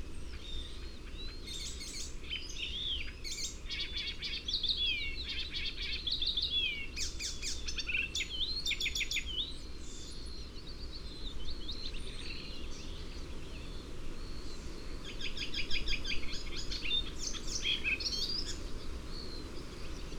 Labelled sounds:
Icterine Warbler (Hippolais icterina)
- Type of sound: song